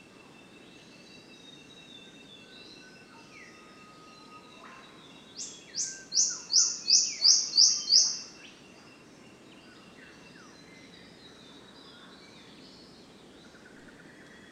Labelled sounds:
Rufous Scrubbird (Atrichornis rufescens)